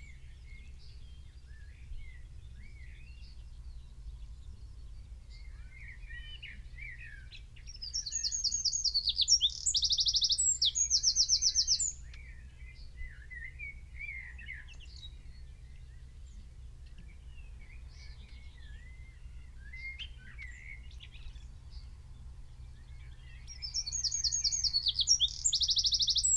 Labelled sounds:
Common Blackbird (Turdus merula)